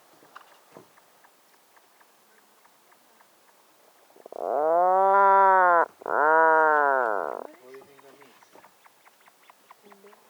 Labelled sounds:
Atlantic Puffin (Fratercula arctica)